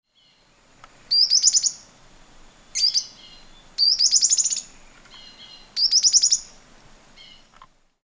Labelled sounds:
White-lored Tyrannulet (Ornithion inerme)
- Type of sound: canto
- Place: RPPN Estação Veracel, Porto Seguro-BA, Bahia, Brazil
- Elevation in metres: 80
- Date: 2017-06-30 10:00